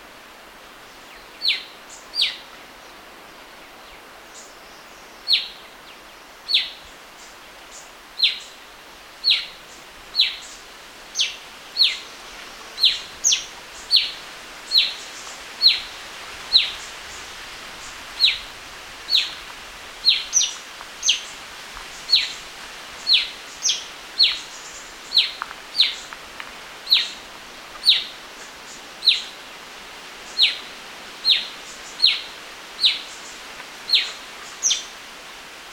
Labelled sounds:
Mountain Bulbul (Ixos mcclellandii)
- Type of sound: call